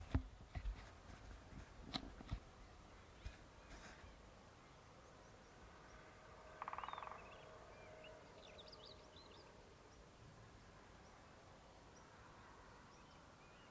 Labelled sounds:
Great Spotted Woodpecker (Dendrocopos major)
- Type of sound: drumming
- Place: Alcaria Ruiva (near São Marcos da Ataboeira), Mértola, Beja, Portugal
- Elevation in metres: 190
- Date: 2021-03-05 17:00
- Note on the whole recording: Eucalyptus wood near stepp and cereal fields